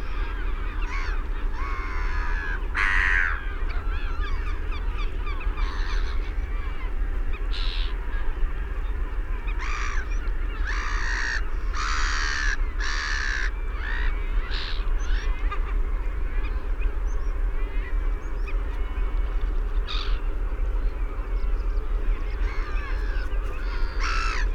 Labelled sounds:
Black-headed Gull (Chroicocephalus ridibundus)
- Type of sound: call